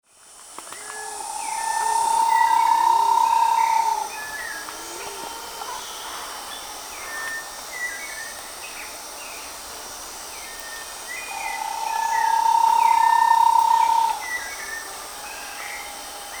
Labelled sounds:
Bahia Tapaculo (Eleoscytalopus psychopompus)
- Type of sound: canto
- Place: Fazenda Água Boa, Brazil
- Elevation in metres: 80
- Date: 2020-01-26 10:20